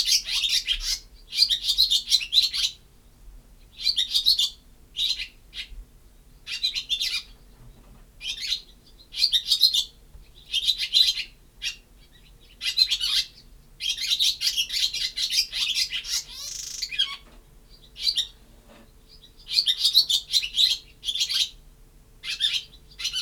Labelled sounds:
Barn Swallow (Hirundo rustica)
- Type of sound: call